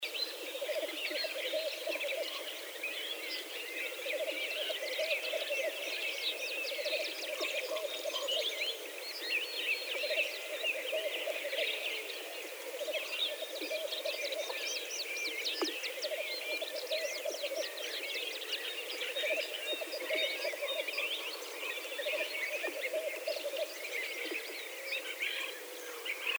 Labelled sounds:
Black Grouse (Lyrurus tetrix)
- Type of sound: song
- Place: Vänge-Östfora, Uppland, Sweden
- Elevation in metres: 50
- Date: 2011-04-23 05:55